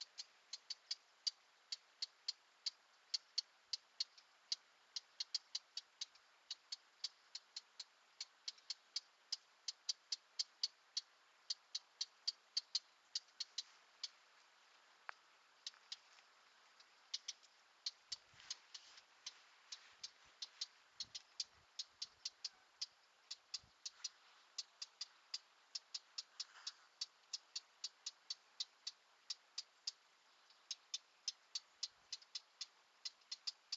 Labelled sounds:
Thick-billed Warbler (Arundinax aedon)
- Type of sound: call
- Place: Cherangode, Nilgiris, Tamil Nadu, India
- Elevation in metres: 1000
- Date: 2016-01-02 08:00
- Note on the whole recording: Calling constantly from deep inside tea bushes on a tea estate